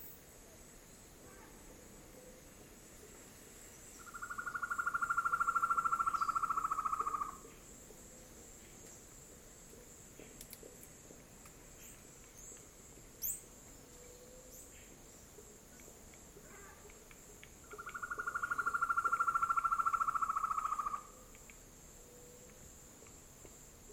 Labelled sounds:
Masked Antpitta (Hylopezus auricularis)
- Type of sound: song